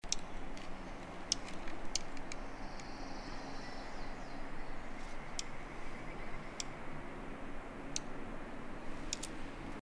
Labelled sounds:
Dark-eyed Junco (Junco hyemalis)
- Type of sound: call
- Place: Camas Hill, Metchosin, Vancouver Island, BC, Canada
- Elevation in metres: 200
- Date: 2013-04-25 10:03